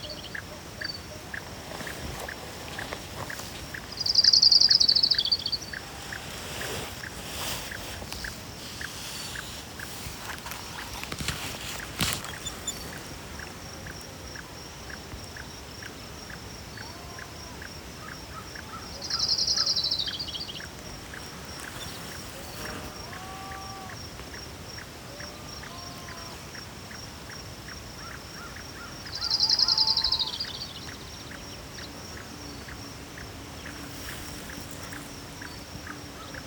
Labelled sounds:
Orange-crowned Warbler (Leiothlypis celata)
- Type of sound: song